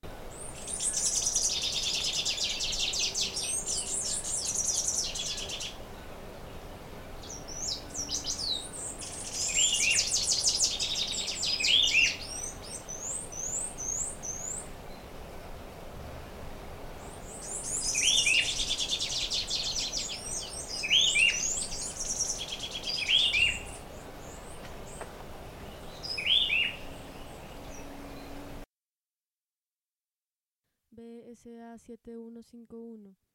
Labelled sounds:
Dusky-headed Brushfinch (Atlapetes fuscoolivaceus)
- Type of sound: call, song
- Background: Henicorhina leucophrys (slow songs)
- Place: PNN Cueva de los Guácharos, Acevedo, Huila, Colombia
- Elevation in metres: 1810
- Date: 2001-11-01